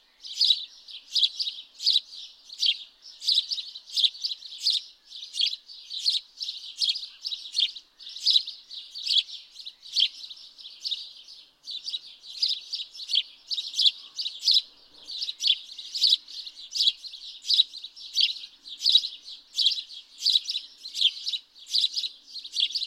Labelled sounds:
House Sparrow (Passer domesticus)
- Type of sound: song